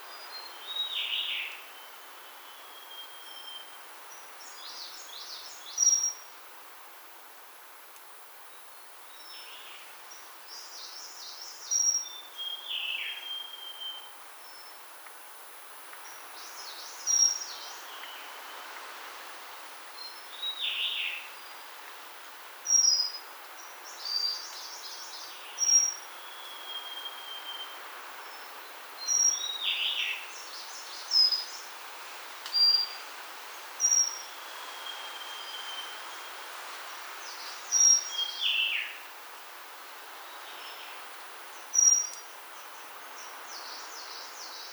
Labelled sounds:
Pygmy Cupwing (Pnoepyga pusilla)
- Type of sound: song